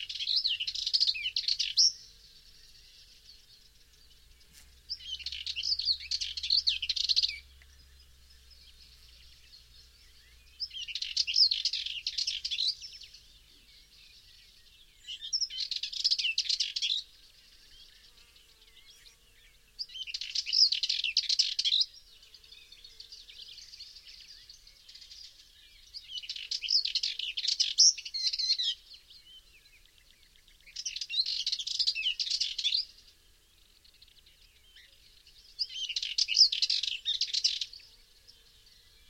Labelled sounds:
Sardinian Warbler (Curruca melanocephala)
- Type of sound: song